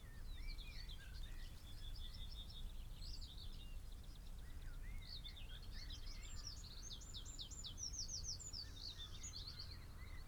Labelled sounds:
Common Whitethroat (Curruca communis)
- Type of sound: song